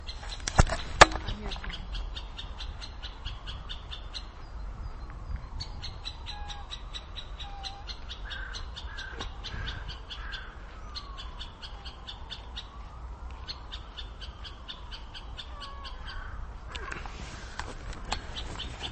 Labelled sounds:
Middle Spotted Woodpecker (Dendrocoptes medius)
- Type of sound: alarm call, call
- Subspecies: medius
- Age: adult
- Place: Warszawa, Warszawa, Mazowieckie, Poland
- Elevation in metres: 90
- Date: 2022-03-24 13:15
- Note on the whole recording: City park with old trees Bird calling agressively after playing the playback perching on a branch